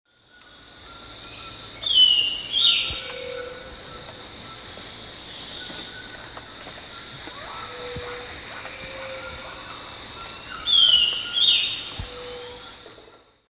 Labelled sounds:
Ringed Antpipit (Corythopis torquatus)
- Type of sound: song
- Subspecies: sarayacuensis
- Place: Sucumbíos: 'Sacha Lodge', n bank Río Napo, Ecuador
- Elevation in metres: 220